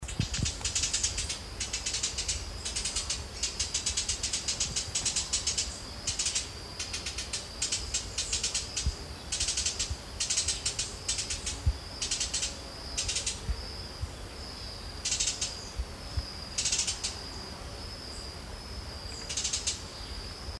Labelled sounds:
Grey-breasted Wood Wren (Henicorhina leucophrys)
- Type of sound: call
- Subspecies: bangsi
- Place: Magdalena: San Lorenzo ridge, Sierra Nevada de Santa Marta, Colombia
- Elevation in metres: 1750
- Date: 2007-02-05 08:50
- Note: Humid forest. Krabbe (2008) cut 22. Tape reference: B 311-315